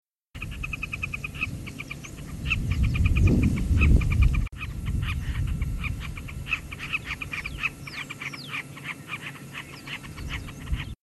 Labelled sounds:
Southern Carmine Bee-eater (Merops nubicoides)
- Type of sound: song
- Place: Cheetah Plains Private Game Reserve, Mpumalanga, South Africa
- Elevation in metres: 380
- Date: 2017-01-25 16:48
- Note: slightly shortened